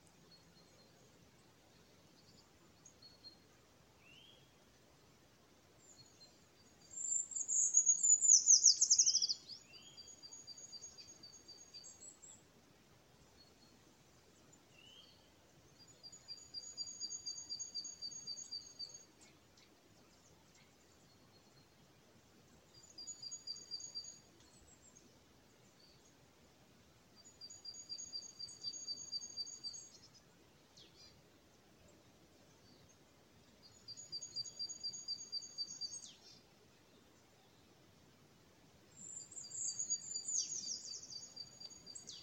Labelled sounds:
Eurasian Treecreeper (Certhia familiaris)
- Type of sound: song